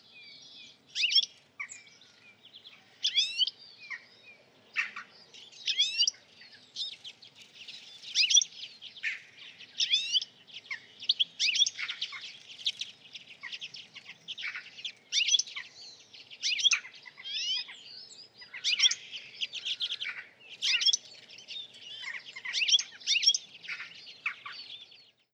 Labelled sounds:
European Goldfinch (Carduelis carduelis)
- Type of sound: call